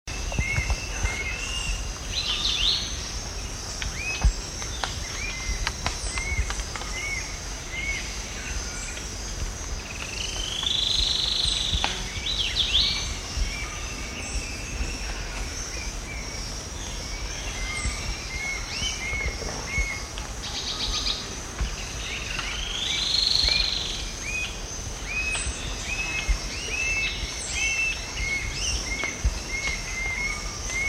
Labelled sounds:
Rufous-tailed Xenops (Microxenops milleri)
- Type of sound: song
- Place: Heath River Wildlife Center, Rio Heath, La Paz, Bolivia
- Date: 2005-05-29 6:53
- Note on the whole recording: three songs, with mixed species flock